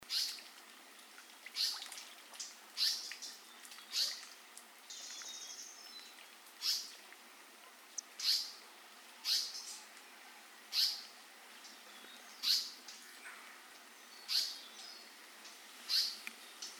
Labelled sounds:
Indian Paradise Flycatcher (Terpsiphone paradisi)
- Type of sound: call
- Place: Maina Curtorim lake & Surrounding, Curtorim, South Goa, Goa, India
- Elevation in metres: 0
- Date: 2020-11-17 11:00